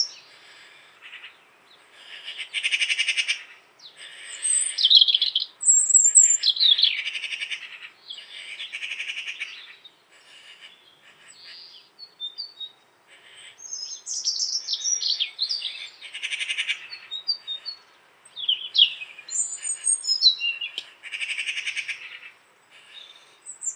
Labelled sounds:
Eurasian Magpie (Pica pica)
- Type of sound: begging call
- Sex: female, male
- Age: adult
- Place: Frankfurt am Main, Germany
- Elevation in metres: 120
- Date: 2024-02-25 07:51
- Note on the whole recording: Eurasian magpie (Pica pica): At the beginning of the brooding time female corvids commence to beg for food from their partners, here exemplified by Eurasian magpies, though the recording is dominated by the song of an Eurasian robin (Erithacus rubecula). Suburban gardens with lawns, bushes and trees. Zoom H8 & VRH-8. Gain: 8.5 dB; NR: Yes (-12 db); HPF: Yes; LPF: Yes; SNR-Quality: A (53 dB (ISO/ITU)). Fair sky, windstill, 5°C